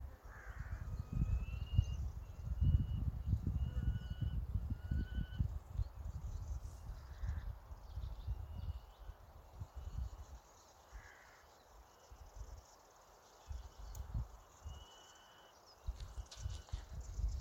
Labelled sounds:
Peregrine Falcon (Falco peregrinus)
- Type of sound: begging call
- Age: juvenile
- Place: Castelsilano, Provincia di Crotone, Calabria, Italy
- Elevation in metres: 900
- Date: 2022-05-12 12:48
- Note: Posizione indicata come comune. La Cornachcia grigia in sottofondo è una imitazione della Ghiandaia